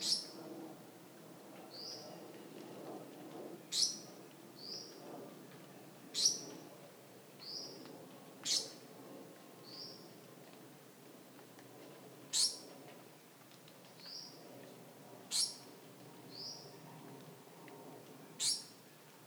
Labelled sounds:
Black-cheeked Gnateater (Conopophaga melanops)
- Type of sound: song